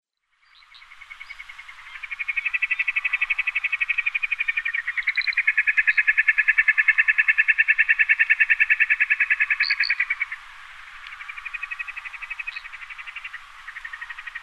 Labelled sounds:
South American Snipe (Gallinago paraguaiae)
- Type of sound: song
- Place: Aparados da Serra, Rio Grande do Sul, Brazil
- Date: 2005-08-04 18:00
- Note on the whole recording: ID certainty 100%. (Archiv. tape 380 side B track 2 seq. D)